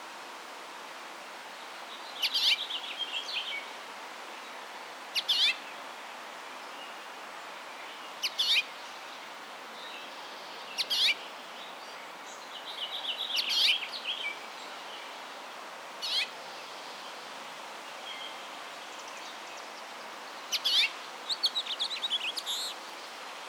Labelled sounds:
House Finch (Haemorhous mexicanus)